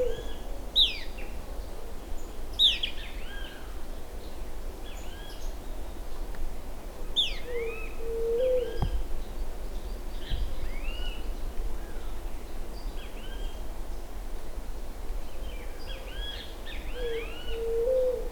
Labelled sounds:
Euler's Flycatcher (Lathrotriccus euleri)